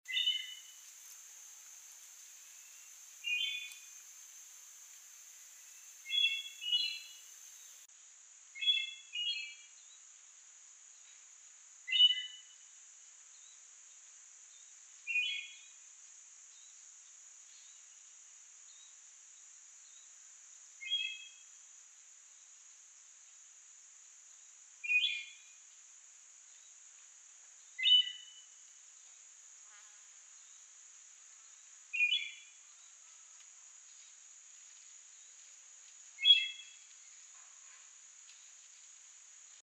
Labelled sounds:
Yellow-throated Nightingale-Thrush (Catharus dryas)
- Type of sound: song
- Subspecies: ovandensis
- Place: Campamento El Triunfo, Chiapas, Mexico
- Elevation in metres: 1900
- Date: 2015-03-24 14:02
- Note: interval shortened at 0:09